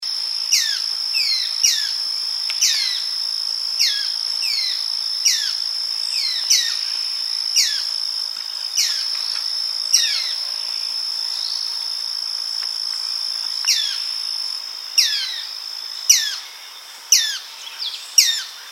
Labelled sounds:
Stripe-breasted Spinetail (Synallaxis cinnamomea)
- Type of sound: call
- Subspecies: pariae
- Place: Cerro Humo, Paria Peninsula, Sucre, Venezuela
- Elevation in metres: 780
- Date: 2005-10-20 06:45
- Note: calls from pair